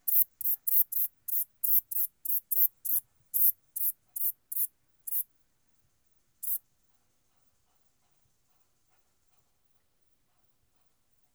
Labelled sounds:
Ephippiger diurnus
- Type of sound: calling song